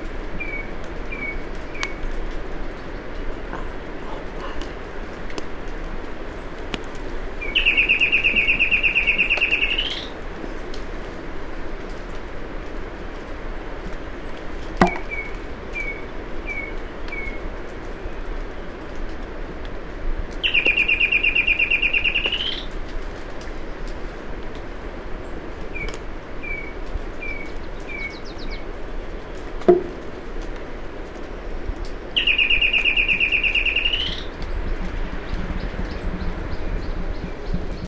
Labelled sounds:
Muisca Antpitta (Grallaria rufula)
- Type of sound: call?
- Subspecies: cajamarcae
- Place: Bosque Paja Blanca, Chotas, Cajamarca, Peru
- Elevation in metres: 2970
- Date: 2008-08-06 7:25
- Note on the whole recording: two types of song here. score for loudest